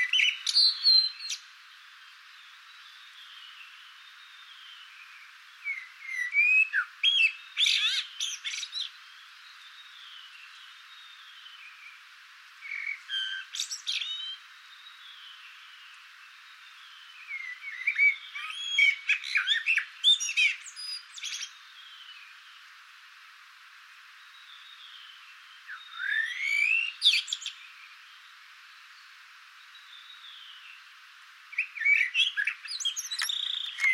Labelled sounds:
Common Blackbird (Turdus merula)
- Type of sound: song